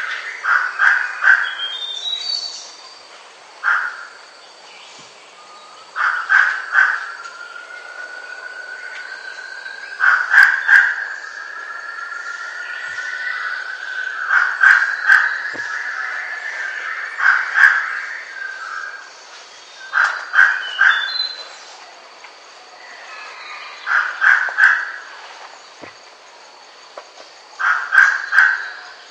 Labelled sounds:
Mountain Peacock-Pheasant (Polyplectron inopinatum)
- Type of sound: call